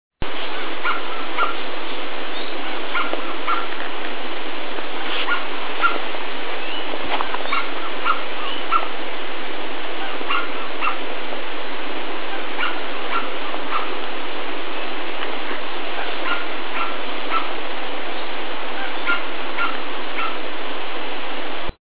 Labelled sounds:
Grey Junglefowl (Gallus sonneratii)
- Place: Talakaveri, India
- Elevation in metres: 1200